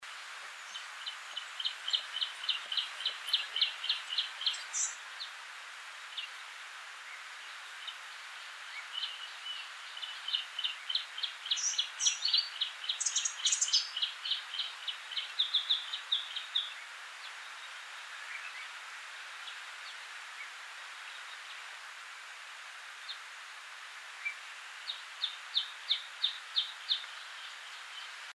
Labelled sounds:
Buff-throated Apalis (Apalis rufogularis)
- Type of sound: call, song
- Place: northern section along road, Kibale Forest, W Uganda, Uganda
- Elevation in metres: 1400
- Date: 2015-03-06 12:55
- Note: Habitat: stream, primary evergreen forest